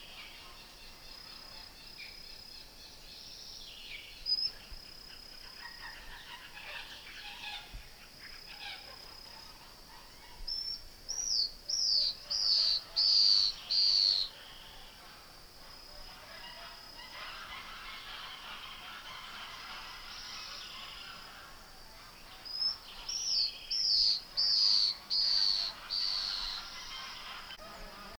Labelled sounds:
Scaled Antbird (Drymophila squamata)
- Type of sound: song